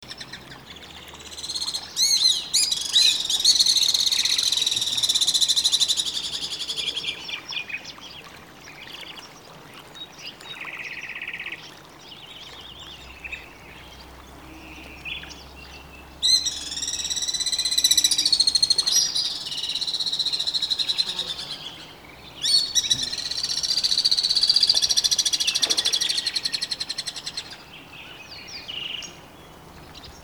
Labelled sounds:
Alpine Swift (Tachymarptis melba)
- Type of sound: song
- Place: Monfragüe (near Serradilla), Cáceres, Extremadura, Spain
- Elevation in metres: 200
- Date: 1994-05-05